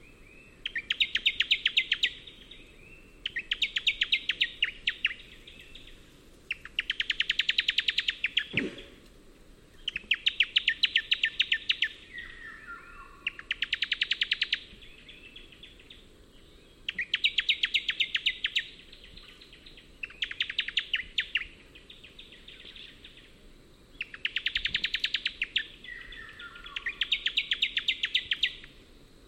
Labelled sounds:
Common Newtonia (Newtonia brunneicauda)
- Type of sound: song
- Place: Tsingy de Bemaraha, Madagascar
- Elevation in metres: 340
- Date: 2017-11-02 09:30